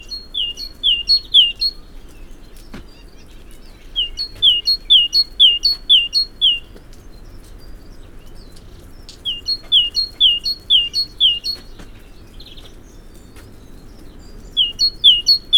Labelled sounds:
Great Tit (Parus major)
- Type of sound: song
- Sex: male
- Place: Dervaig, Argyll and Bute, Scotland, United Kingdom
- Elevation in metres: 0
- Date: 2013-04-14 06:58
- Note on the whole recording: Great tit song ... not filtered ... parabolic ... wind